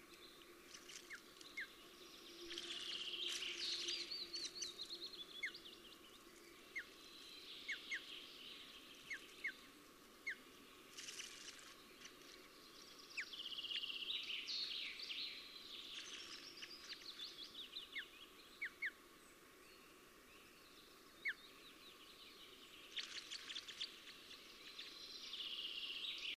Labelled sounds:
Red Crossbill (Loxia curvirostra)
- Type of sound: call